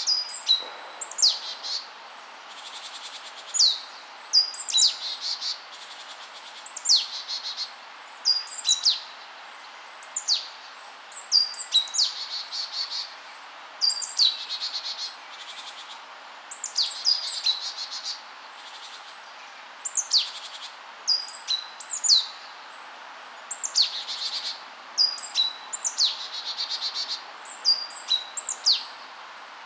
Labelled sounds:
Great Tit (Parus major)
- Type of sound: call